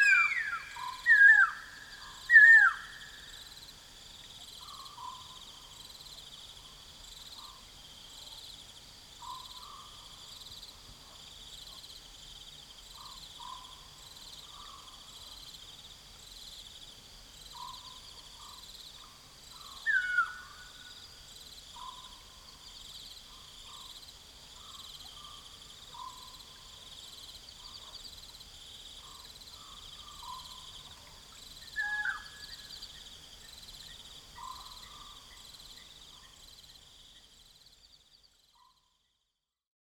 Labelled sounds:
Pearl-spotted Owlet (Glaucidium perlatum)
- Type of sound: song